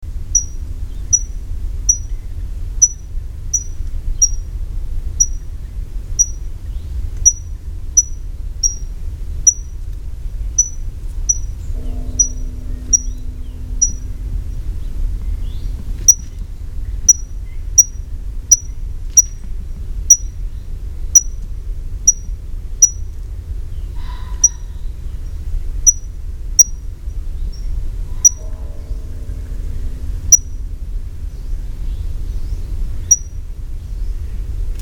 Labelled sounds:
Pale-legged Leaf Warbler (Phylloscopus tenellipes)
- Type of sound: call
- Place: Happy Island, Hebei, China
- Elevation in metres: 10